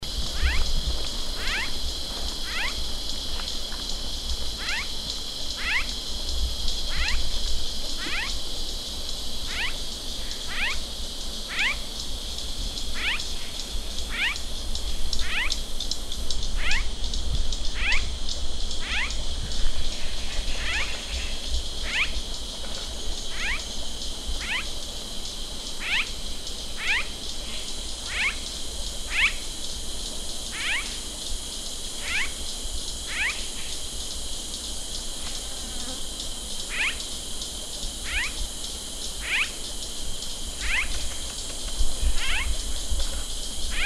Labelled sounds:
Rufous Vanga (Schetba rufa)
- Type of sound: call
- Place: Ankarafantsika National Park, Mahajanga Province, Madagascar
- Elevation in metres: 110
- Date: 2013-12-03 11:30